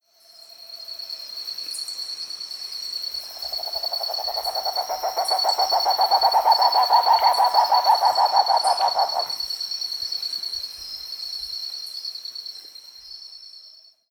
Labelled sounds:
Long-tufted Screech Owl (Megascops sanctaecatarinae)
- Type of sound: song
- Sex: female
- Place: Guaraní, Misiónes, Argentina
- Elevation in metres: 360
- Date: 2019-02-09 02:00
- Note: Biosfera Yaboti. Selva Atlántica Interior. En el área del registro se presenta un ambiente de selva secundaria, intervenida, con presencia de Araucaria angustifolia en cercanías